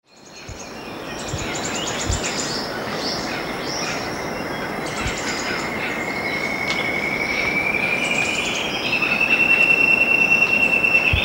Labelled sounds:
Tyrannine Woodcreeper (Dendrocincla tyrannina)
- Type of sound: song
- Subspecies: tyrannina
- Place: Carchi: Chilma, Ecuador
- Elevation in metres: 1980
- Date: 2002-03-07 07:25